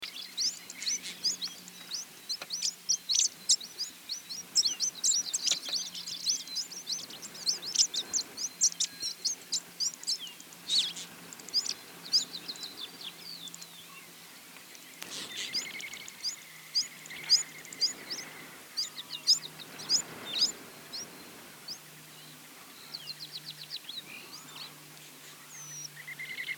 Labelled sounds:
Pin-tailed Whydah (Vidua macroura)
- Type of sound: call
- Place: Wakkerstroom "Lark Loop", Pixley Ka Seme Local Municipality, Eastvaal District Council, Mpumalanga, South Africa
- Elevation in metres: 1900
- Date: 2019-11-02 12:13